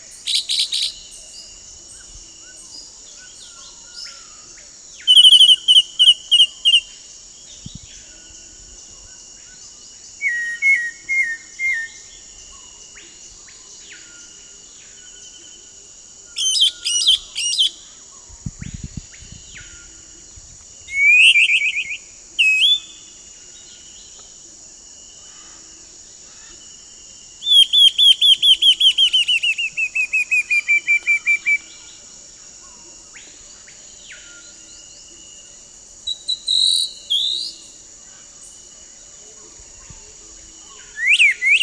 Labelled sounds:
Lawrence's Thrush (Turdus lawrencii)
- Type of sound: song